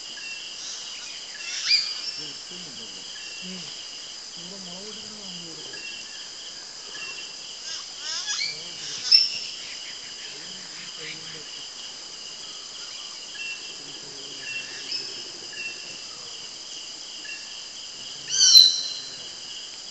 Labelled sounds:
Southern Hill Myna (Gracula indica)
- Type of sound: call